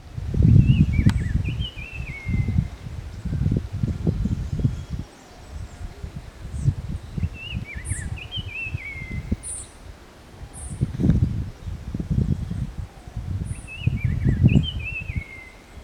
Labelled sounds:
Slate-colored Grosbeak (Saltator grossus)
- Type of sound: song
- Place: Altos de Maria, El Valle, Panama
- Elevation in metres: 1100
- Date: 2014-03-25 09:00
- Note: Bird singing from high perch on a open cliff face